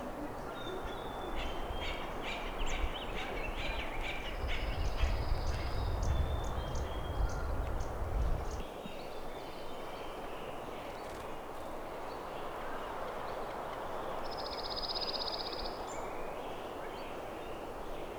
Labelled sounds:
Red-breasted Sapsucker (Sphyrapicus ruber)